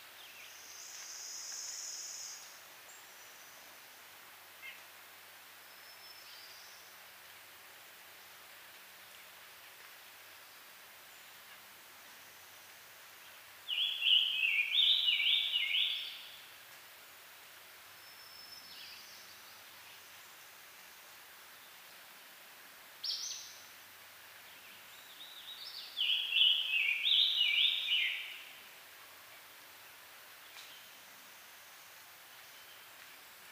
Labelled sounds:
Scarlet Tanager (Piranga olivacea)